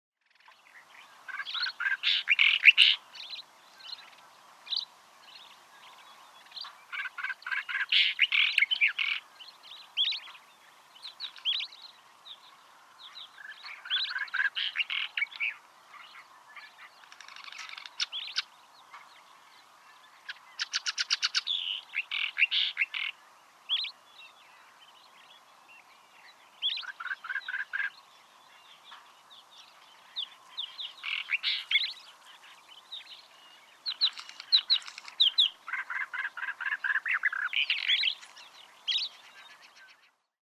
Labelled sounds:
Capped Wheatear (Oenanthe pileata)
- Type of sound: song
- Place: Elandsbaai area, Western Cape, South Africa
- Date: 2017-09-24 11:00